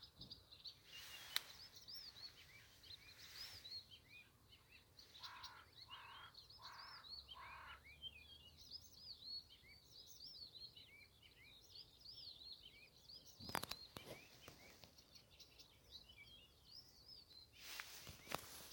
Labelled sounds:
Icterine Warbler (Hippolais icterina)
- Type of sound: song